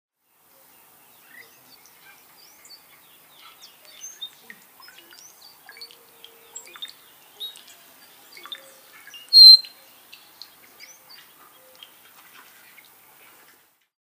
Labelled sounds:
Bronzed Cowbird (Molothrus aeneus)
- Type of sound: call
- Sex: male
- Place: Laguna Atascosa NWR, Cameron Co., Texas, United States
- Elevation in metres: 0
- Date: 2015-05-14 18:22
- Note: lone male with no female present nearby around bird feeders